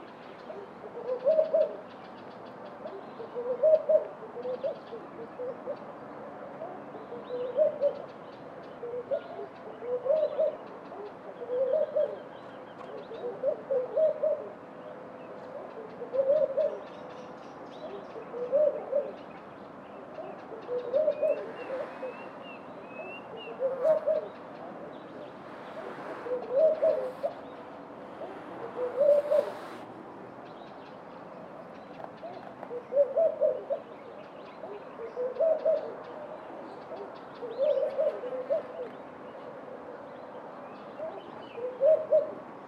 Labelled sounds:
Laughing Dove (Spilopelia senegalensis)
- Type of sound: song
- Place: Grahamstown, Western District, Eastern Cape, South Africa
- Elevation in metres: 600
- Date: 2019-05-25 08:00
- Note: Doves heard singing in the early dawn chorus from trees in a suburban garden near the edge of town